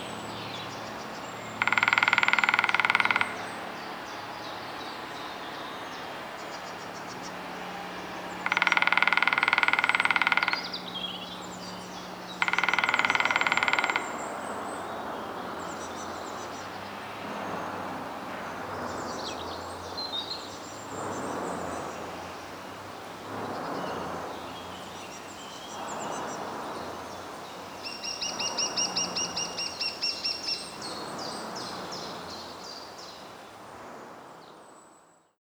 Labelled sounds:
Lesser Spotted Woodpecker (Dryobates minor)